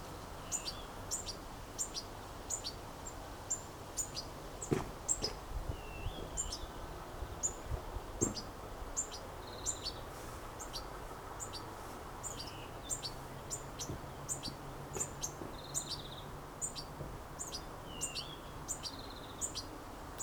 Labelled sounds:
European Goldfinch (Carduelis carduelis)